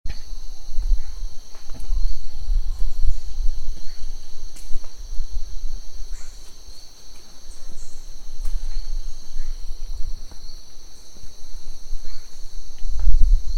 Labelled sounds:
Marbled Wood Quail (Odontophorus gujanensis)
- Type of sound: song
- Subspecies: marmoratus
- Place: Otanche, Boyacá, Otanche, La Ye, Serranía de las Quinchas, Colombia
- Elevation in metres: 850
- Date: 2015-11-02 09:30